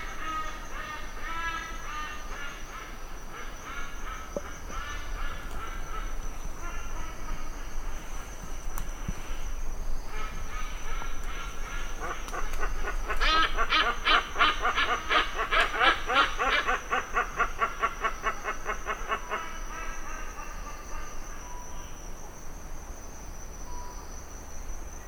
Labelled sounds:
Silvery-cheeked Hornbill (Bycanistes brevis)
- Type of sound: call